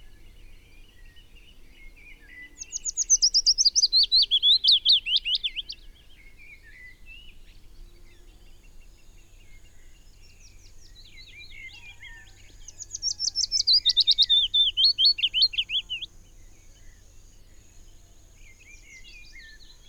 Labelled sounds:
Willow Warbler (Phylloscopus trochilus)
- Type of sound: song